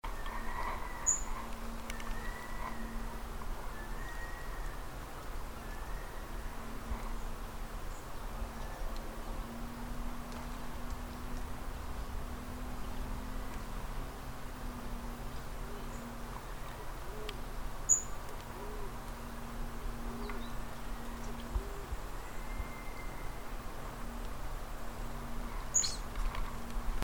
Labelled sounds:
Pacific-slope Flycatcher (Empidonax difficilis)
- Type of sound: call
- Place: Rocky Point Bird Observatory, Metchosin, Vancouver Island, BC, Canada
- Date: 2012-08-20 09:56